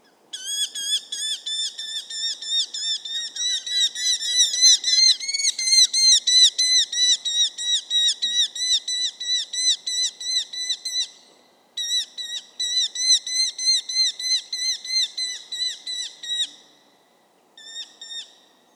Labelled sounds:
Eurasian Hobby (Falco subbuteo)
- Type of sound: call, flight call
- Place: Kåddis, Umeå, Västerbottens län, Sweden
- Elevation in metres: 60
- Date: 2017-08-02 07:00
- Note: Two birds (juveniles?) chasing each other